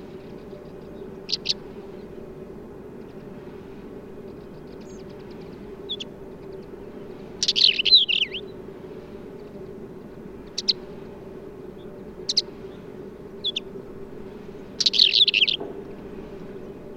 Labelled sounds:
Western Black-eared Wheatear (Oenanthe hispanica)
- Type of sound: song